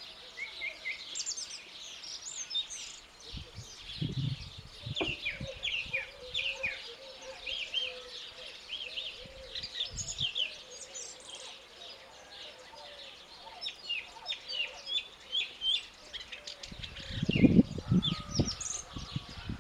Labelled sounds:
Song Thrush (Turdus philomelos)
- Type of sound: song